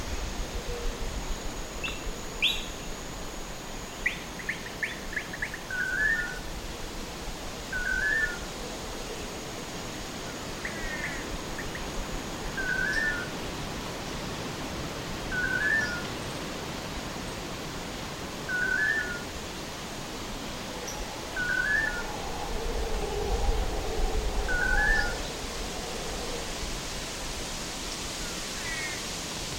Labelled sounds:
Long-tailed Manakin (Chiroxiphia linearis)
- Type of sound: song
- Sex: male
- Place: Chocoyero - El Brujo Reserva Natural, Nicaragua
- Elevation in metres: 480
- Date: 2015-05-09 11:00
- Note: Dry and humid forest. Birds moving in upper understory